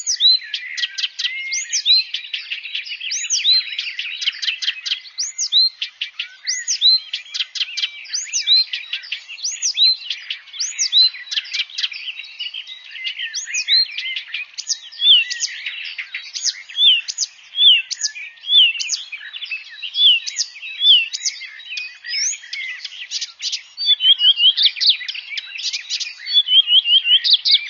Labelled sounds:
Blyth's Reed Warbler (Acrocephalus dumetorum)